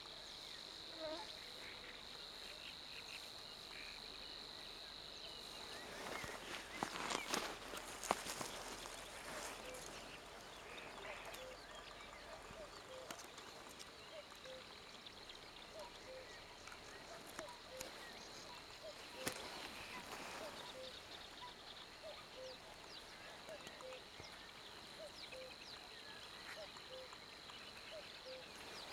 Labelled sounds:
Common Cuckoo (Cuculus canorus)
- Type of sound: song